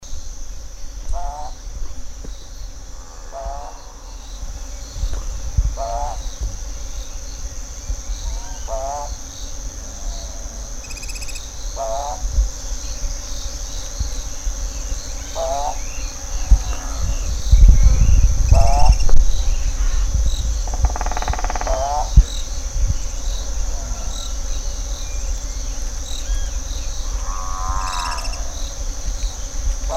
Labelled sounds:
Turquoise-browed Motmot (Eumomota superciliosa)
- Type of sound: song
- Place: OTS station, Palo Verde National Park, Guanacaste Costa Rica, Costa Rica
- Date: 2009-05-16 6:17